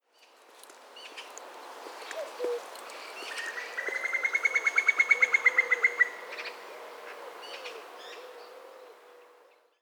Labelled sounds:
Common Cuckoo (Cuculus canorus)
- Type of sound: call, song
- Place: Tychy, Tychy, śląskie, Poland
- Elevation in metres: 260
- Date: 2019-06-09 05:55